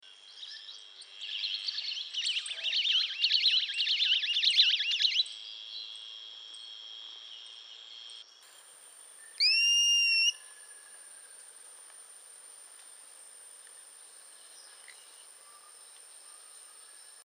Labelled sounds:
Rusty-margined Flycatcher (Myiozetetes cayanensis)
- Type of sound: call
- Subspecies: cayanensis
- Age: adult
- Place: Laney Rickman Nature Reserve, Beni Department, Bolivia
- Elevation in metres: 150
- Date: 2021-11-09 09:26
- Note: interaction calls between two birds; interval shortened at 0:09 for one single call